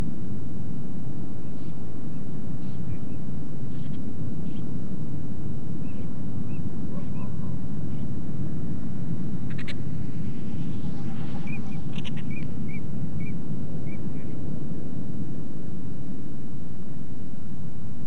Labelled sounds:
Eurasian Teal (Anas crecca)
- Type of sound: nocturnal flight call
- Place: Tacumshane, Wexford, County Wexford, Ireland
- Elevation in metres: 0
- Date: 2022-03-23 21:00